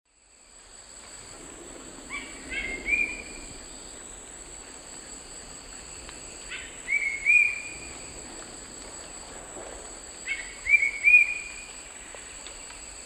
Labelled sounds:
Bright-rumped Attila (Attila spadiceus)
- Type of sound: song
- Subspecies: spadiceus
- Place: Orellana: 'Maxus' road km 37 (27 km SSE Pompeya), Ecuador
- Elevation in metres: 275